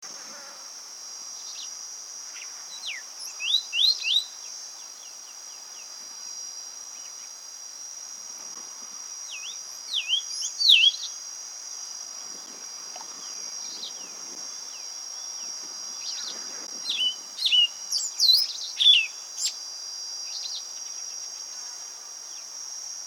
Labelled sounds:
Yellow Canary (Crithagra flaviventris)
- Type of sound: song
- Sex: male
- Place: Mokala National Park, South Africa
- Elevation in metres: 1300
- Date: 2013-01-22 16:00